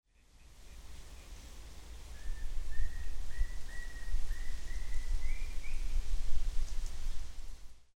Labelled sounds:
Eurasian Pygmy Owl (Glaucidium passerinum)
- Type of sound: call
- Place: Akcja Siemianowka Bird Ringing Station (near Siemianowka), Podlaskie Voivodeship, Poland
- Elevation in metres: 150
- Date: 2021-09-02 04:00
- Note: Recorded with Wildlife Acoustics SM4. Recorded in willow shrubs between a forest and a wetland